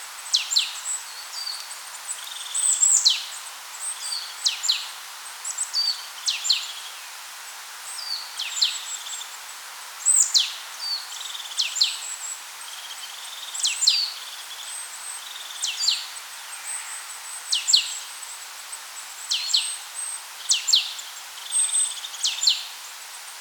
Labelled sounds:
Marsh Tit (Poecile palustris)
- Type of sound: call
- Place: Gmina Turawa (near Zawada), województwo opolskie, Poland
- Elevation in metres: 170
- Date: 2022-01-23 13:30